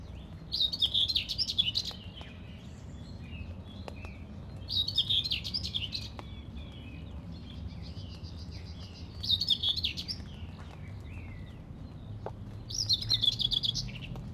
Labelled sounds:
Common Whitethroat (Curruca communis)
- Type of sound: song
- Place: Ustya, Mykolaivs'kyi district, L'vivs'ka oblast, Ukraine
- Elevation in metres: 260
- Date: 2021-06-06 12:00